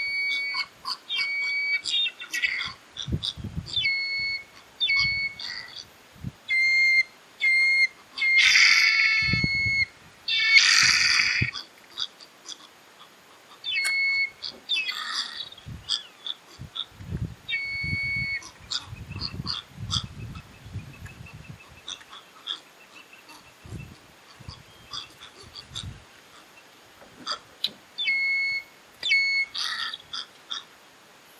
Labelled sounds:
Whistling Heron (Syrigma sibilatrix)